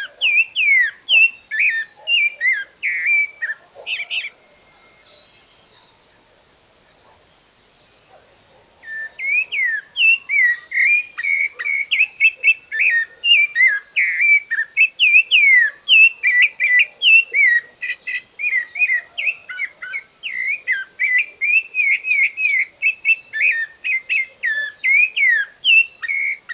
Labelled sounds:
Rufous-bellied Thrush (Turdus rufiventris)
- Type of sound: song